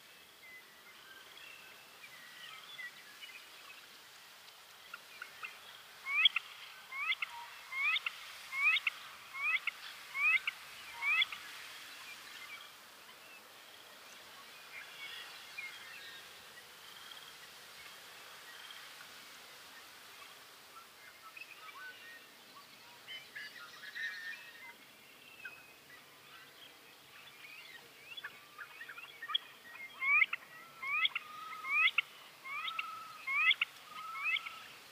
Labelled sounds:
Black-necked Grebe (Podiceps nigricollis)
- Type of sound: call